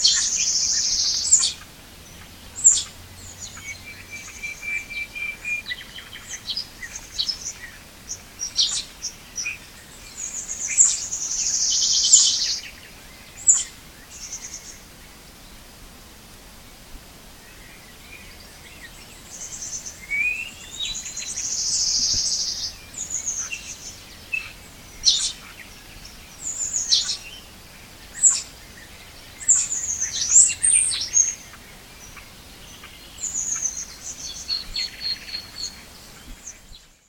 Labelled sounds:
Wood Warbler (Phylloscopus sibilatrix)
- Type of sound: song